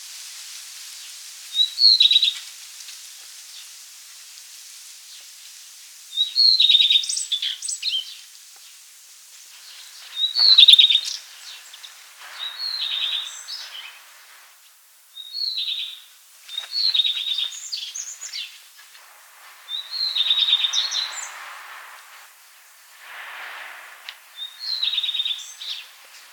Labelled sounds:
Common Redstart (Phoenicurus phoenicurus)
- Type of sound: song
- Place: Aumelas, Hérault, Occitanie, France
- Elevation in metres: 200
- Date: 2017-04-22 15:00